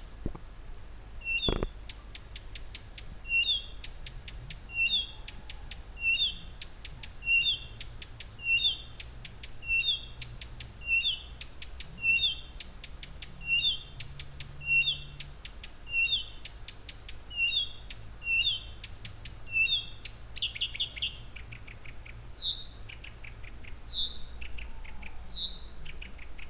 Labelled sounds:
Blyth's Reed Warbler (Acrocephalus dumetorum)
- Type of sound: song